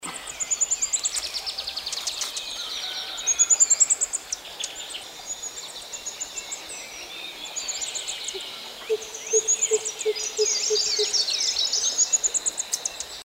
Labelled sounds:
Green Jery (Neomixis viridis)
- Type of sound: song
- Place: Andasibe, Perinet, Toamasina, Madagascar
- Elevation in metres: 950
- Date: 2013-12-20 09:00